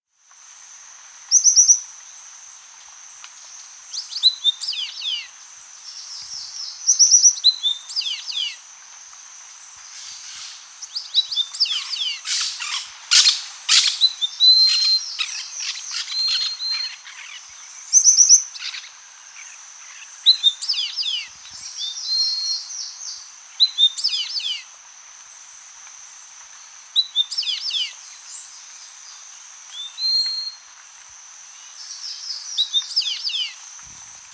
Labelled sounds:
Plumbeous Euphonia (Euphonia plumbea)
- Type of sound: song
- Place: Junglaven area, Amazonas, Venezuela
- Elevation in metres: 100
- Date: 1993-11-01
- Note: ID certainty 100%. (Archiv. tape 5 side B track 24 seq. A)